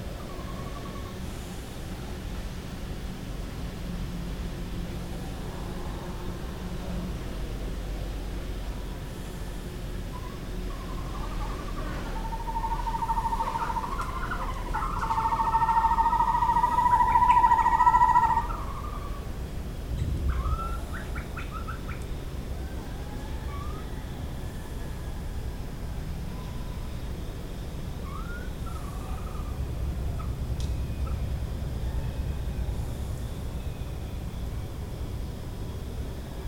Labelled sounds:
Asian Barred Owlet (Glaucidium cuculoides)
- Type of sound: song